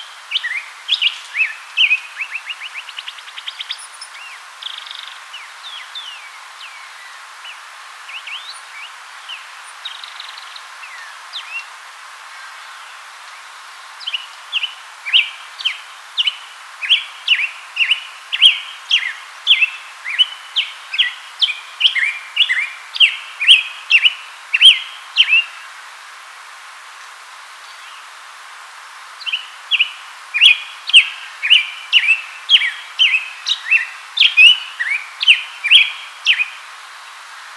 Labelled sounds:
Black-headed Grosbeak (Pheucticus melanocephalus)